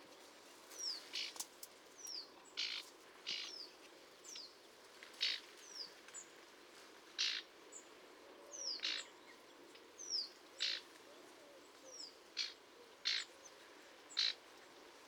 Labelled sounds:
Common Reed Bunting (Emberiza schoeniclus)
- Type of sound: alarm call